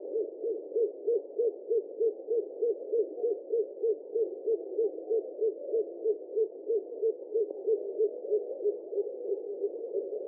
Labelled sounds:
Speckled Pigeon (Columba guinea)
- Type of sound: song
- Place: Karatu, Arusha Region, Tanzania
- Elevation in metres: 1500
- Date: 2018-06-10 08:00